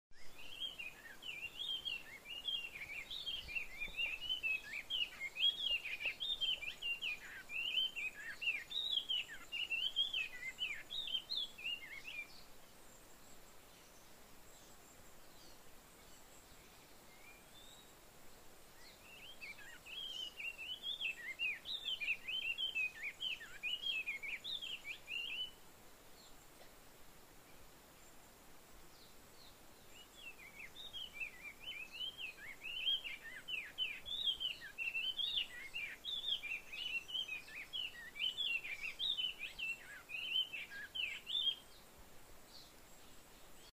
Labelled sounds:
Golden White-eye (Cleptornis marchei)
- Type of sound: song
- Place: Laderan Tangke, Saipan, Micronesia
- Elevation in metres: 150